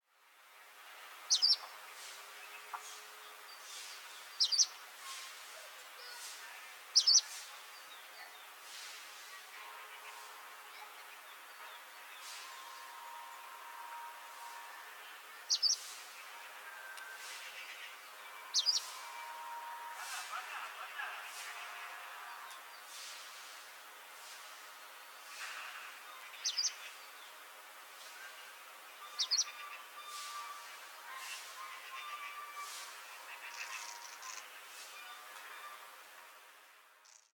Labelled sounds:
Hume's Leaf Warbler (Phylloscopus humei)
- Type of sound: call
- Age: adult
- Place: Zeravshon Nature Reserve, Jomboy District, Samarkand Province, Uzbekistan
- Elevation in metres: 750
- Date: 2024-02-15 08:30